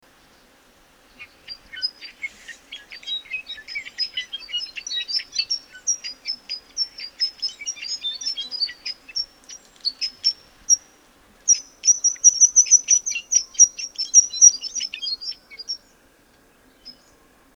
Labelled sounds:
Sharpe's Starling (Poeoptera sharpii)
- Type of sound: call, song
- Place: Harenna Forest, Ethiopia
- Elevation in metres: 2100
- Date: 2015-01-03 08:00
- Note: natural vocalizations; an especially long song from one of a pair, with calls from the other of the pair near the end of the cut. Both birds were perched high in a large tree along a road through primary forest